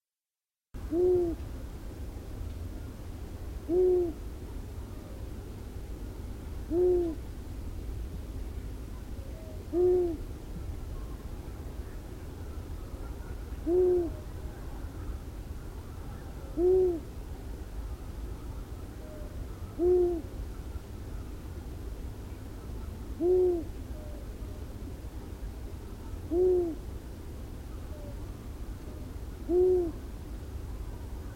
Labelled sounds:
Long-eared Owl (Asio otus)
- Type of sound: call
- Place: NP Hortobagy, Hungary
- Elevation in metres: 110
- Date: 2010-03-20 20:04
- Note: In the small wood in the puszta